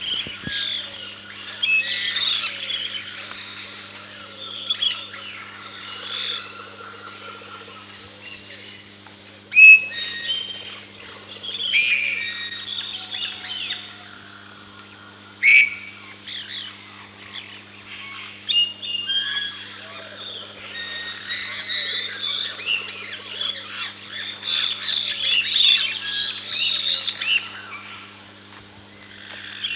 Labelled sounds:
White-bellied Parrot (Pionites leucogaster)
- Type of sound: call